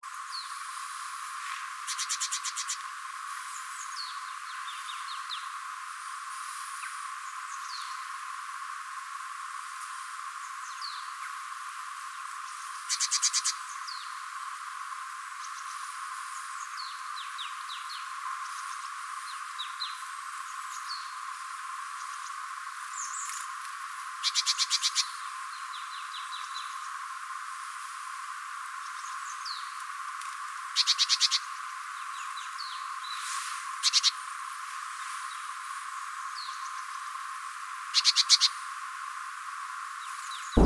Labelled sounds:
Great Tit (Parus major)
- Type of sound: call
- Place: Cheboksary, gorod Cheboksary, Республика Чувашская - Чувашия, Russian Federation
- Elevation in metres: 190
- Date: 2014-03-24 16:00